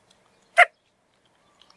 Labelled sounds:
Hooded Crow (Corvus cornix)
- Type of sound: call
- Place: Berlin-Kreuzberg, Germany
- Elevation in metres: 40
- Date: 2022-06-23 08:30